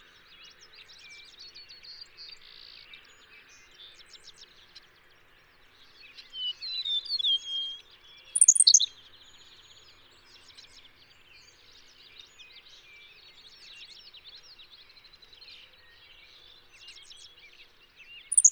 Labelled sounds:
Henslow's Sparrow (Centronyx henslowii)
- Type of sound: song